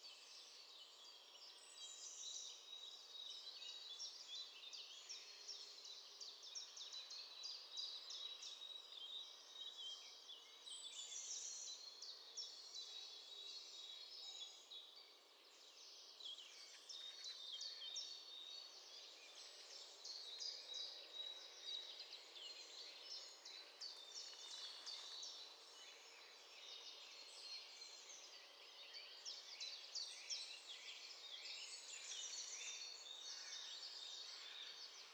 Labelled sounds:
European Green Woodpecker (Picus viridis)